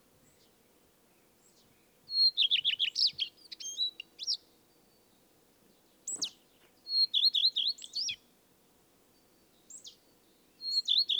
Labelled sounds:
Common Redstart (Phoenicurus phoenicurus)
- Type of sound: song